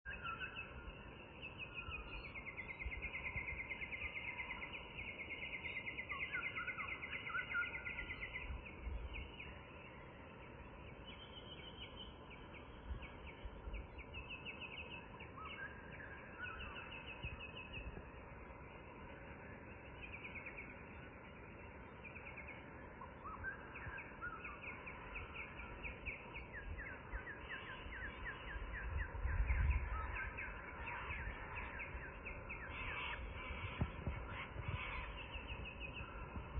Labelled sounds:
Noisy Miner (Manorina melanocephala)
- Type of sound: dawn song
- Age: adult
- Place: Hardys Bay, Central Coast Council, New South Wales, Australia
- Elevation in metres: 20
- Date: 2020-08-23 06:00
- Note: Dawn chorus of Noisy Miners at Hardy’s Bay. Slower tempo call. Recorded on iPhone using VoiceRecord